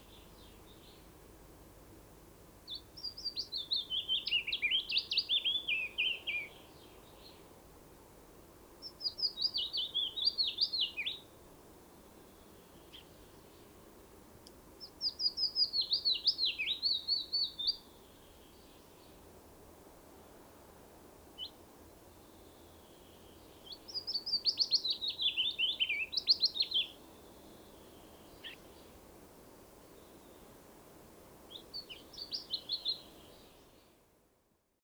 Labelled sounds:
Willow Warbler (Phylloscopus trochilus)
- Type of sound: song